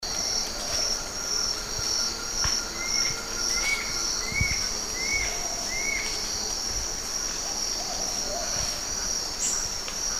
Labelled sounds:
Sclater's Antwren (Myrmotherula sclateri)
- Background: Ruddy Pigeon (song_call)_Golden-collared Toucanet (song)
- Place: Manu Wildlife Centre, Madre de Dios, Peru
- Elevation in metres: 300
- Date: 2008-07-14